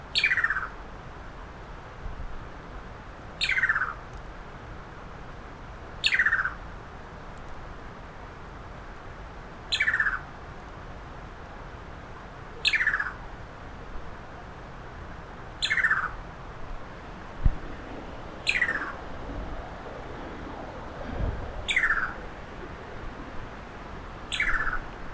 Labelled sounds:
Rwenzori Turaco (Gallirex johnstoni)
- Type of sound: call
- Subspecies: johnstoni
- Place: Rwenzori Mountains, Western Region, Uganda
- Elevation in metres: 3425
- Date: 2023-06-28 11:00